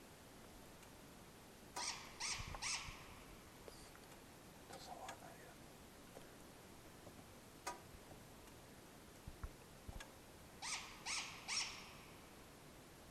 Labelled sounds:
Ural Owl (Strix uralensis)
- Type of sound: call
- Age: juvenile
- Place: Krajcy, Liepieĺski rajon, Viciebskaja voblasć, Belarus
- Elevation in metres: 170
- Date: 2016-06-23 23:30
- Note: Birds stressed. The playback for the nightjar (monitoring) scared young bird of S. uralensis. Parents arrived at his call. The border between wet pine wood and moor